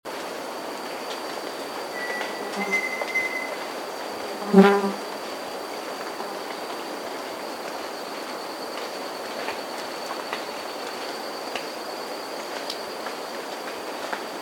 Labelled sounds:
White-bellied Antpitta (Grallaria hypoleuca)
- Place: PNN Picachos, río Pato cuenca alta, Colombia
- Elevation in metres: 1300
- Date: 1997-11-01